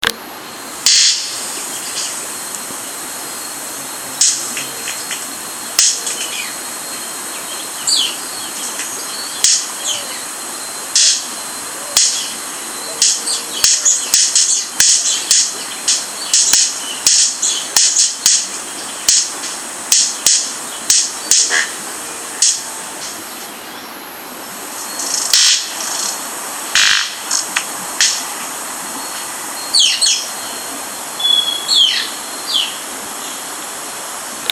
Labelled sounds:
White-bearded Manakin (Manacus manacus)
- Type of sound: song
- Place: Maceo, Antioquia, Colombia
- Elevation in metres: 280
- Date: 2015-04-10 16:00